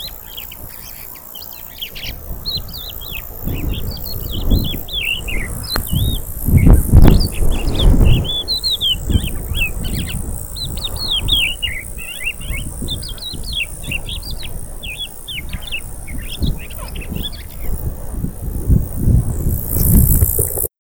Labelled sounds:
Crested Lark (Galerida cristata)
- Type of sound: song